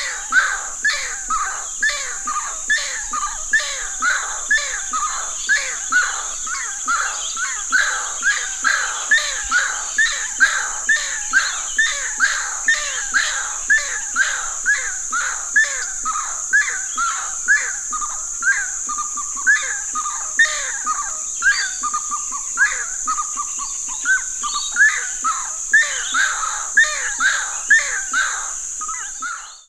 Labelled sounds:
Pale-vented Bush-hen (Amaurornis moluccana)
- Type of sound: song